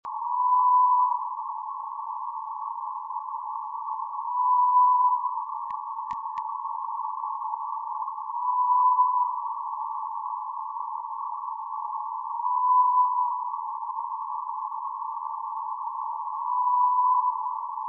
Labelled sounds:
Sapphire Quail-Dove (Geotrygon saphirina)
- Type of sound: song
- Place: La Selva Lodge, Sucumbios/Napo, Ecuador
- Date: 1990-07-26